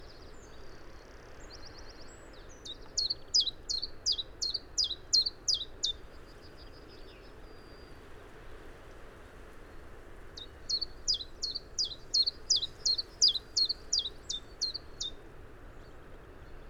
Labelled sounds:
Common Chiffchaff (Phylloscopus collybita)
- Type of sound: song
- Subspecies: collybita
- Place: Ryedale District, (near West Lutton), North Yorkshire, England, United Kingdom
- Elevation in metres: 100
- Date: 2019-04-09 07:52